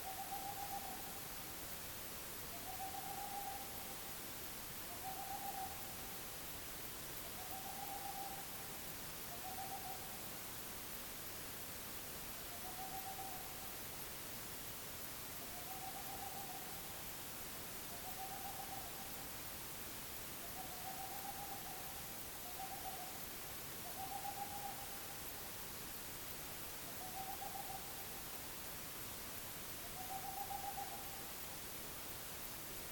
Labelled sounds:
Boreal Owl (Aegolius funereus)
- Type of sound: song